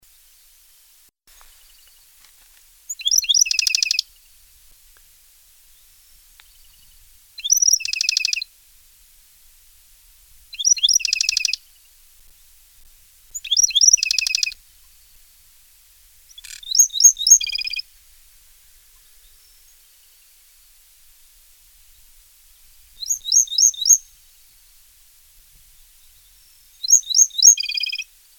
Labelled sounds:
Black-throated Sparrow (Amphispiza bilineata)
- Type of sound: song
- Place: Big Morongo Canyon Preserve, Morongo Valley, California, United States
- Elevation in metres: 480
- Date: 1999-04-24 13:25